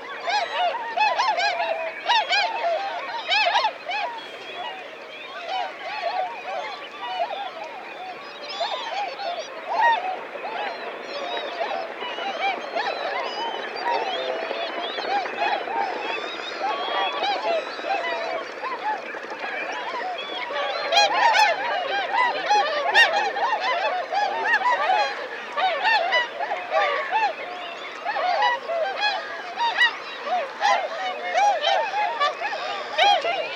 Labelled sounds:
Tundra Swan (Cygnus columbianus)
- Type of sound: call